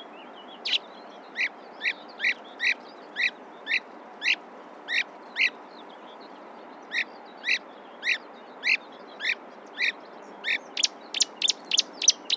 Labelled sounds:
Marsh Warbler (Acrocephalus palustris)
- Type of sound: song